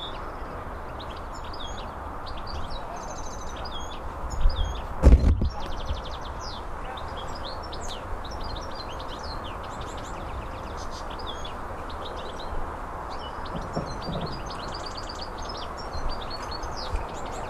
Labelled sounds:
European Goldfinch (Carduelis carduelis)